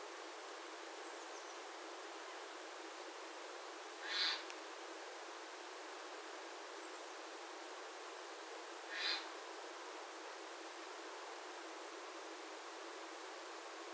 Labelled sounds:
Eurasian Jay (Garrulus glandarius)
- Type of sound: call
- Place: Bobingen / Schwettinger -in Bayern, Germany
- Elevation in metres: 516
- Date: 2018-09-06